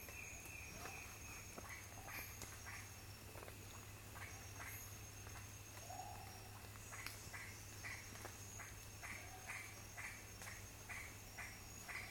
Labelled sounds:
Green Aracari (Pteroglossus viridis)
- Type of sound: call
- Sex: female
- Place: Brownsberg Natuurpark, Brokopondo, Suriname
- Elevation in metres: 480
- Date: 2012-11-27 07:16
- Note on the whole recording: Distance to mic. approx. 30m, in tree directly overhead. A male and another female present, the two females subsequently seen in aggressive physical interaction, these calls presumably associated with this antagonism